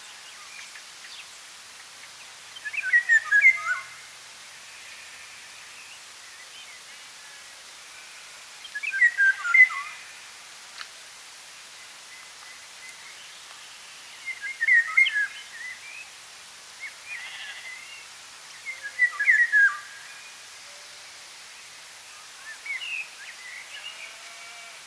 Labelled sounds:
Eurasian Golden Oriole (Oriolus oriolus)
- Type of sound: song